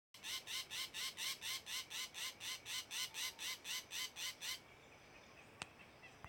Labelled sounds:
Spotted Palm Thrush (Cichladusa guttata)
- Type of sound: call
- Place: kwakilusu, oloitoktok, Kenya
- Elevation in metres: 1400
- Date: 2020-05-07 18:30
- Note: two birds seen perched side by side while one is calling